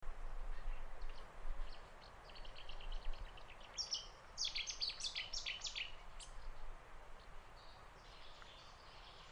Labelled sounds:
Cetti's Warbler (Cettia cetti)
- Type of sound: song
- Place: Lagoas do Tâmega, Chaves, Vila Real, Portugal
- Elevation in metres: 340
- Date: 2016-08-13 10:49